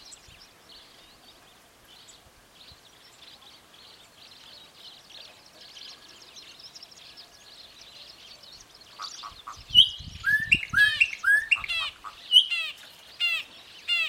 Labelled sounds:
Bokmakierie (Telophorus zeylonus)